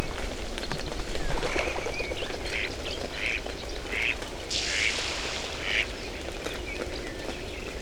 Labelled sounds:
Mallard (Anas platyrhynchos)
- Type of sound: flight call
- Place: Wartburgkreis (near Werra-Suhl-Tal), Kassel, Thüringen, Germany
- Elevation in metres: 220
- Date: 2022-05-31 17:30